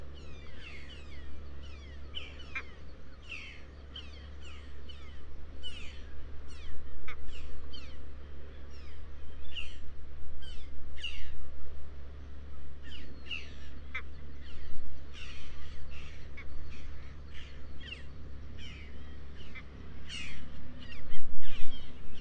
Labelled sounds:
Great Skua (Stercorarius skua)
- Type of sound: call, Ocean
- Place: Tory Island, County Donegal, County Donegal, Ireland
- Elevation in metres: 10
- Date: 2023-06-17 07:00